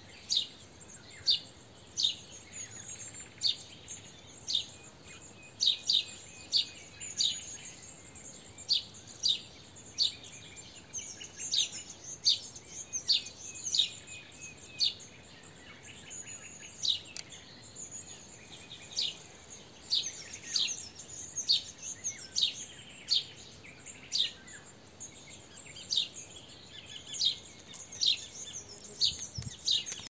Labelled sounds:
House Sparrow (Passer domesticus)
- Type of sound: song